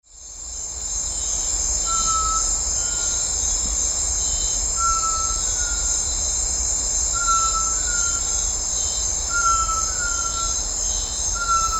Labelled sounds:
Tawny-faced Quail (Rhynchortyx cinctus)
- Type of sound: call, duet
- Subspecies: australis
- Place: Esmeraldas: Gualpi de Ónzole, Río Ónzole, Ecuador
- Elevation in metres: 120
- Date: 1999-06-05